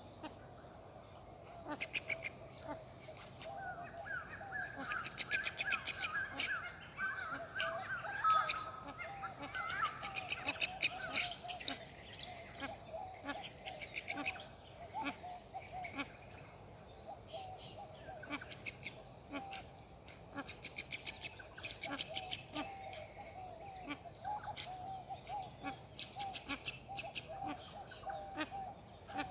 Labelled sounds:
Raja Shelduck (Radjah radjah)